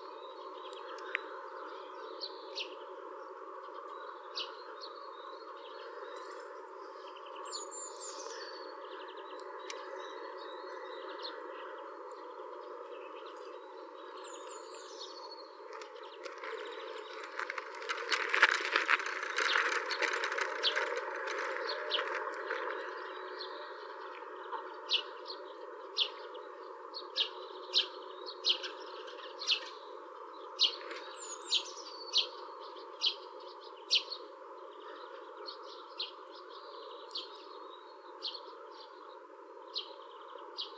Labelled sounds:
Eurasian Tree Sparrow (Passer montanus)
- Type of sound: song